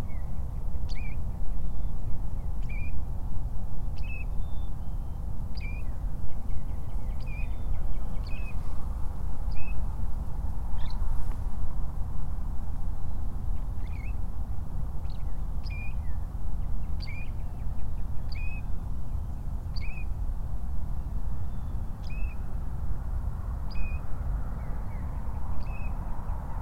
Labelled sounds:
Northern Shrike (Lanius borealis)
- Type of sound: call